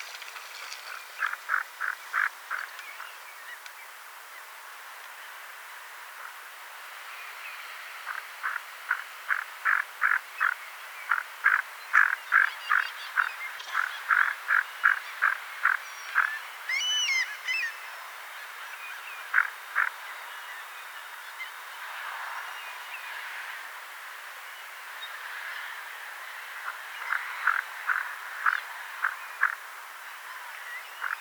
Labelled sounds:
Greater Scaup (Aythya marila)
- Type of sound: flight call